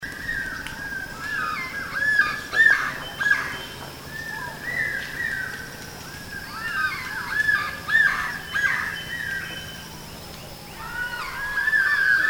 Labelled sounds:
Stork-billed Kingfisher (Pelargopsis capensis)
- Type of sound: call
- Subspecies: floresiana
- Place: Flores, East of Labuanbajo, Indonesia
- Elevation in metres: 360
- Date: 2015-06-29 07:30